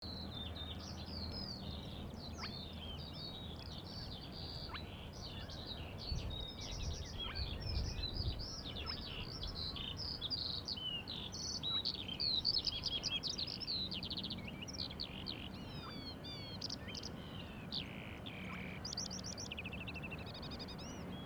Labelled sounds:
Spotted Crake (Porzana porzana)
- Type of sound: call
- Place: Withheld, United Kingdom
- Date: 2016-05-16 09:30